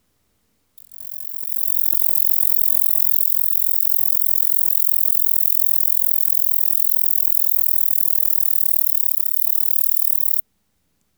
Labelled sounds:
Roesel’s Bush-cricket (Roeseliana roeselii)
- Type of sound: calling song
- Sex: male
- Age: adult
- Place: Susteren, near IJzerenbos, Netherlands
- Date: 1992-09-22
- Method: studio recording
- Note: op 1.04